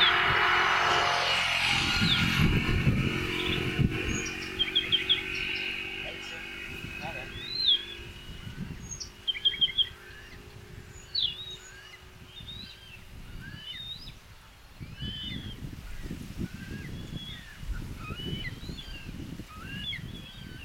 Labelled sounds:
Blyth's Reed Warbler (Acrocephalus dumetorum)